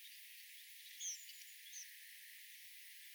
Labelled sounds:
Tree Pipit (Anthus trivialis)
- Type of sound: flight call
- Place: Vijfhoek Diemen, Netherlands
- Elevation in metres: 0
- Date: 2019-09-08 08:30